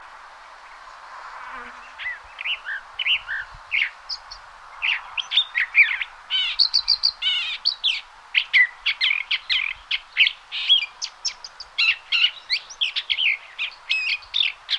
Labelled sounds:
California Thrasher (Toxostoma redivivum)
- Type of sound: song
- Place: Anza-Borrego desert, CA, United States
- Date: 2007-02-20 08:25
- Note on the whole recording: ID certainty 100%. (Archiv. tape 500 side A track 477 seq. A)